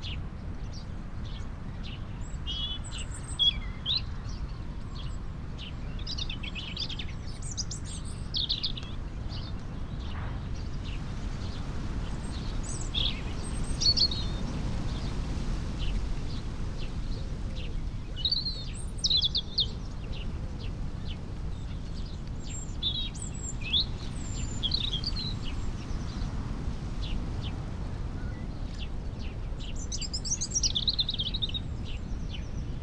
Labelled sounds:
Great Tit (Parus major)
- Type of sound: call